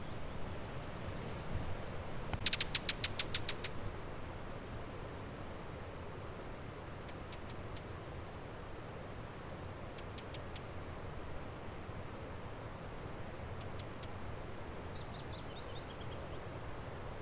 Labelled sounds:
Ring Ouzel (Turdus torquatus)
- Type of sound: call
- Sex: male
- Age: adult
- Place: Great Britain, Highland Council, Scotland, United Kingdom
- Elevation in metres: 550
- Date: 2021-05-29 20:30